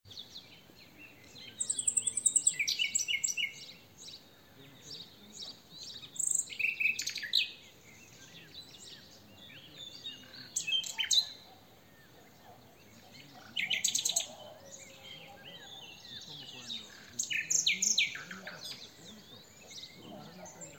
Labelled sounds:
Common Nightingale (Luscinia megarhynchos)
- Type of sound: song
- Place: Cuenca Alta del Manzanares (near Soto del Real), Madrid, Comunidad de Madrid, Spain
- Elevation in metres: 900
- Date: 2020-05-02 9:19